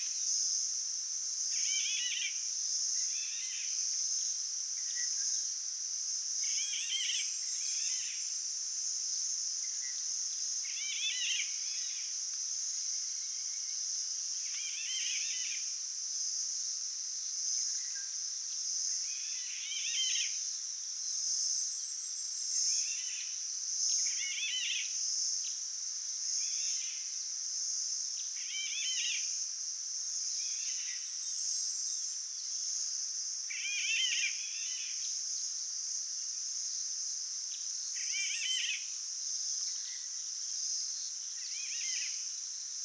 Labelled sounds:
Slender-billed Oriole (Oriolus tenuirostris)
- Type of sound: call